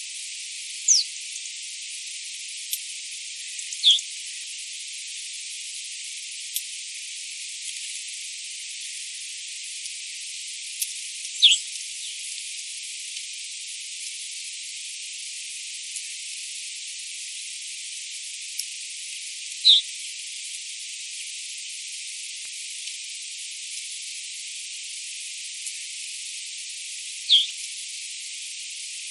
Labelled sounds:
Common Reed Bunting (Emberiza schoeniclus)
- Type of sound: call
- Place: Uzein, Pyrénées-Atlantiques, Aquitaine, France
- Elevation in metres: 170
- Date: 2013-11-20 16:30